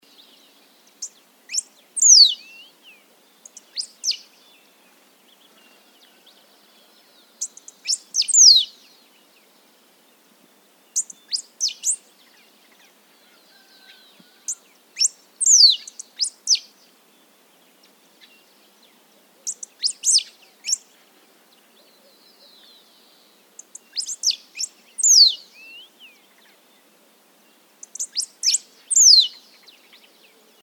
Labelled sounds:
Pampa Finch (Embernagra platensis)
- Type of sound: song
- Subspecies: olivascens
- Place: Yavi, Jujuy, Argentina
- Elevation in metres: 3460
- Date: 2006-12-08 06:46